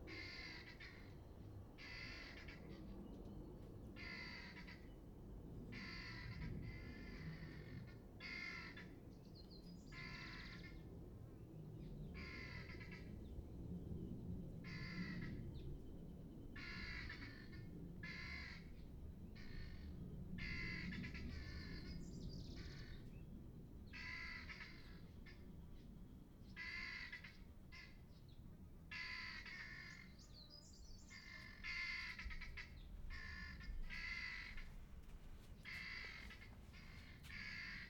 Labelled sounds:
Helmeted Guineafowl (Numida meleagris)
- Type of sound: alarm call